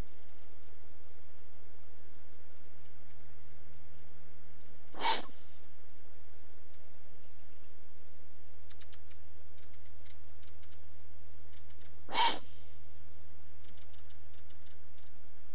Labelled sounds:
Eurasian Eagle-Owl (Bubo bubo)
- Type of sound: begging call
- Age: juvenile
- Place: Rødøy, Nordland, Norway
- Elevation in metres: 100
- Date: 2019-09-17 20:00
- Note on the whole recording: Juvenile eagle owl landing at recording device location, vocalizing begging calls at close range and then leaving